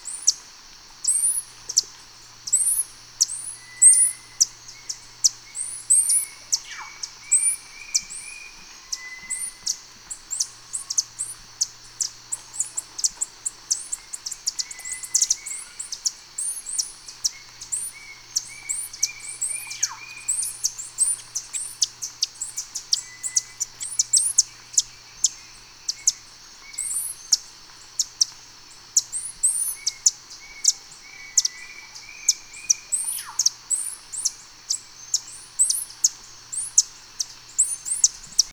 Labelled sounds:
Paradise Tanager (Tangara chilensis)
- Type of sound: call